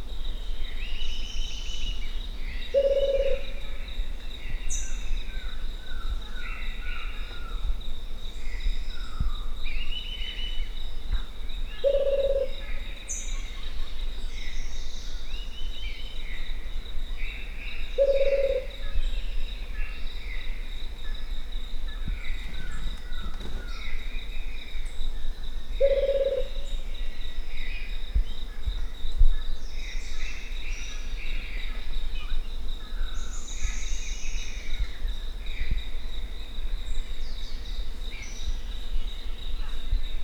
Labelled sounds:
Rufous-capped Motmot (Baryphthengus ruficapillus)
- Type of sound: song